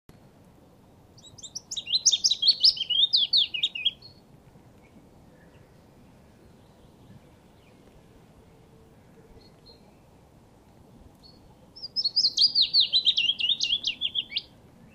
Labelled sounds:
Willow Warbler (Phylloscopus trochilus)
- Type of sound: song
- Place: Oder-Spree (near Spreenhagen), Brandenburg, Germany
- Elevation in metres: 40
- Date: 2016-04-03 08:00